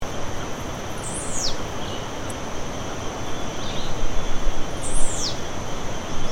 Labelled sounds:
Blue-black Grassquit (Volatinia jacarina)
- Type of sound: song
- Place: Sabanalarga, Antioquia, Colombia
- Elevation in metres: 750
- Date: 2017-06-17 09:30
- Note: Same individual as XC405866